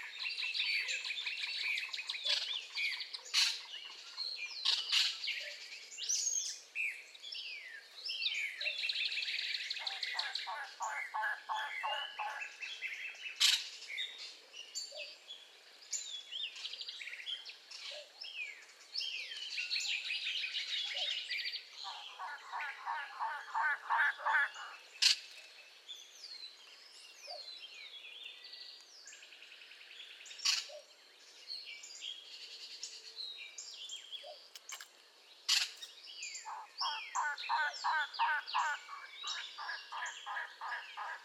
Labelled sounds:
Streak-backed Oriole (Icterus pustulatus)